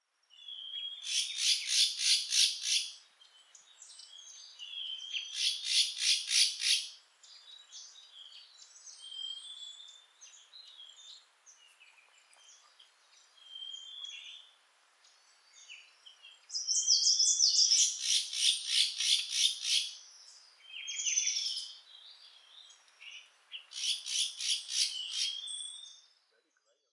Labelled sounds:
Blyth's Shrike-babbler (Pteruthius aeralatus)
- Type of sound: call
- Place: Phou Sam Soum, Xiangkhouang, Laos
- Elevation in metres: 2400
- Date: 2023-04-23 08:30